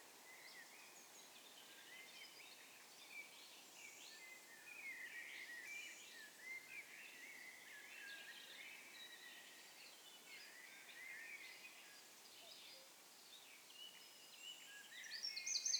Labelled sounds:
Eurasian Wren (Troglodytes troglodytes)
- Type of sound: song